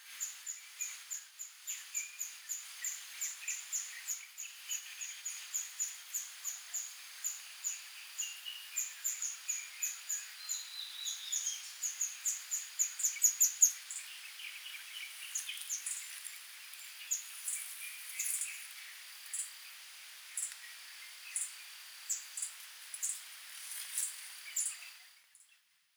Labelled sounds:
Red-faced Crimsonwing (Cryptospiza reichenovii)
- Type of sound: call
- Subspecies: ocularis
- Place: Kibira Forest NP (Teza), Burundi
- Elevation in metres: 2200
- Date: 2019-07-14 08:30